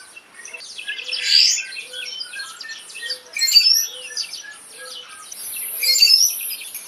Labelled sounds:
Screaming Cowbird (Molothrus rufoaxillaris)
- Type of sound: song
- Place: Reserva do Setor Sítio de Recreio Caraíbas-Goiânia, Goiás, Brazil
- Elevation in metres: 750
- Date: 2019-09-06 11:19